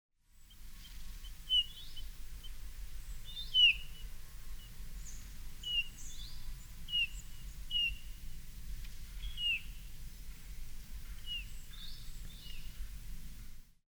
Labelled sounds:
Eurasian Bullfinch (Pyrrhula pyrrhula)
- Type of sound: call
- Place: Treignes, Namur, Belgium
- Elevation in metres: 280
- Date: 2022-01-24 13:00